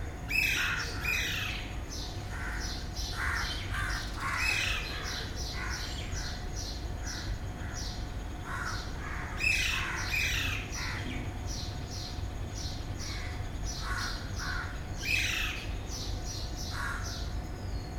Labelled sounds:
Alexandrine Parakeet (Psittacula eupatria)
- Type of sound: call